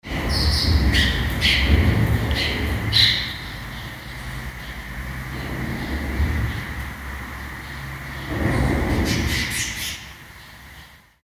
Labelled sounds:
American Cliff Swallow (Petrochelidon pyrrhonota)
- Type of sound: call, flight call
- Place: Quilicura, Santiago Province, Santiago Metropolitan Region, Chile
- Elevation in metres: 480
- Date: 2021-01-05 12:30